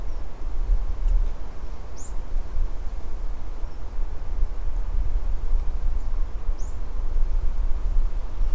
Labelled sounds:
European Rock Pipit (Anthus petrosus)
- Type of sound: flight call
- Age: adult
- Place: Carolles, Manche, Normandie, France
- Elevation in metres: 70
- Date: 2022-11-13 11:44